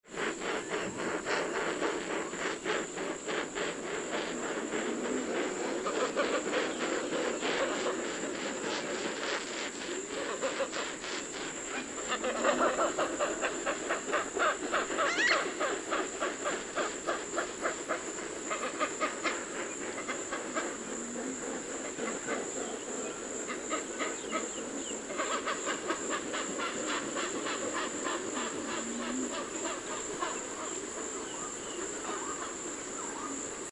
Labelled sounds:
Blyth's Hornbill (Rhyticeros plicatus)
- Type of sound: call
- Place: Nimbokrang, Papua, New Guinea, Indonesia
- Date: 2009-07-24